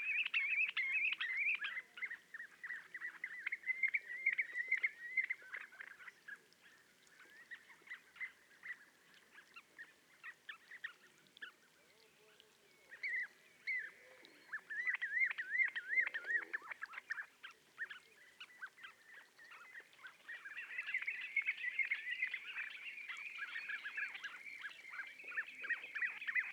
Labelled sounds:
Common Ringed Plover (Charadrius hiaticula)